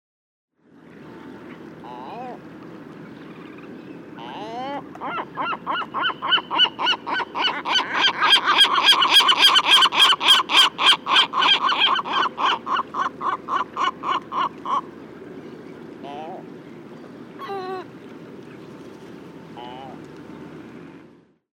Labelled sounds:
Western Gull (Larus occidentalis)
- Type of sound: call
- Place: San Diego Bay, Coronado, San Diego County, California, United States
- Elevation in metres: 0
- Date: 2013-04-15 07:24
- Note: on bay shore